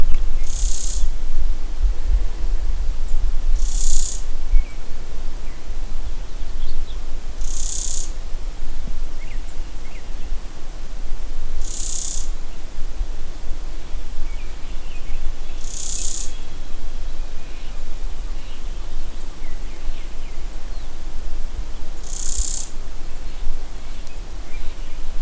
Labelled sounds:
Crescent-chested Warbler (Oreothlypis superciliosa)
- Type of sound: call
- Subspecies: palliata
- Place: La Cumbre, Cerro San Felipe, Oaxaca, Mexico
- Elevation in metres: 2700
- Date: 2007-05-29 11:30